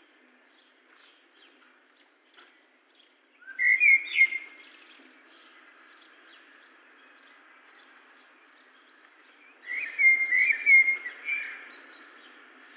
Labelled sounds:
Common Blackbird (Turdus merula)
- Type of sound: song